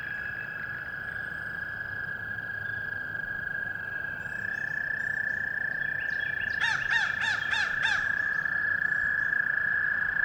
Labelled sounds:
American Toad (Anaxyrus americanus)
- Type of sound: advertisement call